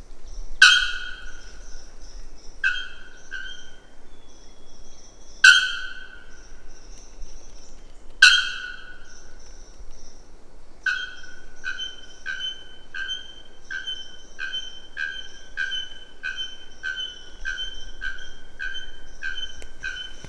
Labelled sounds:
Bare-throated Bellbird (Procnias nudicollis)
- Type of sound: song